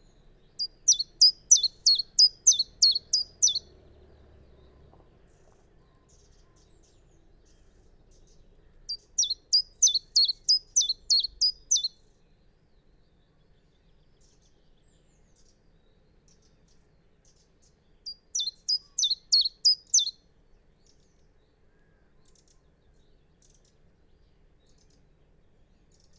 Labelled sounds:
Common Chiffchaff (Phylloscopus collybita)
- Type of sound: song